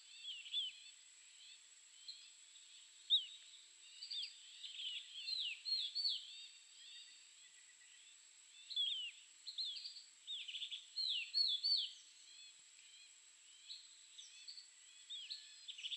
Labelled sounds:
Vinous-throated Parrotbill (Sinosuthora webbiana)
- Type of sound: call